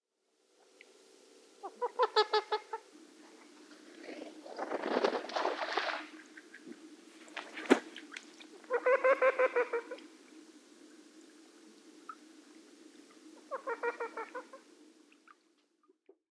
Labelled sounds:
Grey Teal (Anas gracilis)
- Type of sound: call
- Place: Bowra Station, near Cunnamulla, Queensland, Australia
- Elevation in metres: 200
- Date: 2018-08-20 03:00